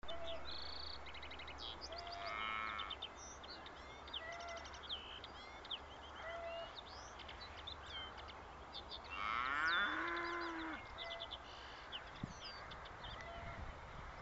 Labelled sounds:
Common Linnet (Linaria cannabina)
- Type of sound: song
- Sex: male
- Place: Cheboksarskiy rayon, Chuvashia, Russian Federation
- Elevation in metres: 80
- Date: 2013-05-22 12:00